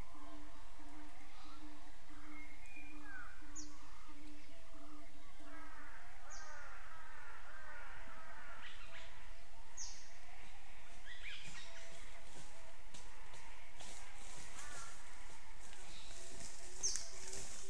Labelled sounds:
Red-backed Buttonquail (Turnix maculosus)
- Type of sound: call